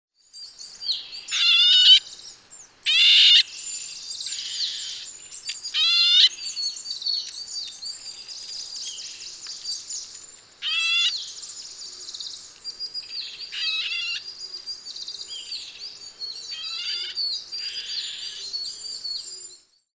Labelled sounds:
Kashmir Nuthatch (Sitta cashmirensis)
- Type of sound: call
- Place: Yusmarg, Kashmir, India
- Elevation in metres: 2400
- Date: 2019-06-26 08:00
- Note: Calls from the same bird as in XC488277